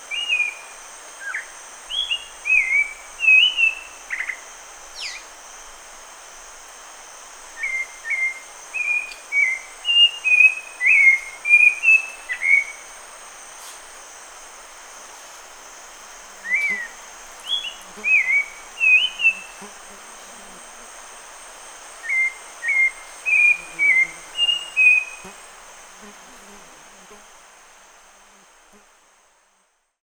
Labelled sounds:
Hauxwell's Thrush (Turdus hauxwelli)
- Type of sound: canto